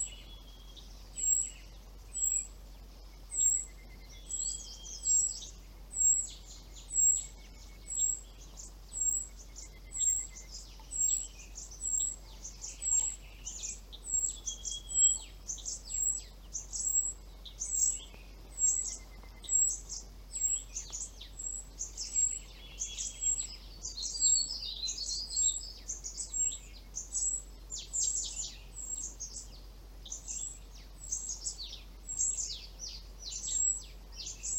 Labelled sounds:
Rufous-bellied Niltava (Niltava sundara)
- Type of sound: call